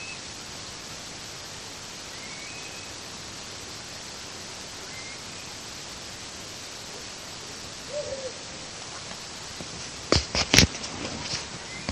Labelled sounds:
Himalayan Owl (Strix nivicolum)
- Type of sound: call
- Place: Munsyari, Pithoragarh, Uttarakhand, India
- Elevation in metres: 2550
- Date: 2017-02-26 18:35
- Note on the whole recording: Bird recorded while recording the calls of the Cheer Pheasant , The Cheer pheasant stopped but the Owl continued. Also heard is an Himalayan Monal at the Beginning of the Call